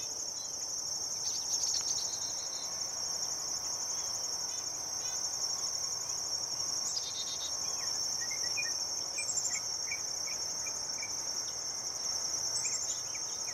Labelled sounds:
Red-breasted Nuthatch (Sitta canadensis)
- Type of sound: call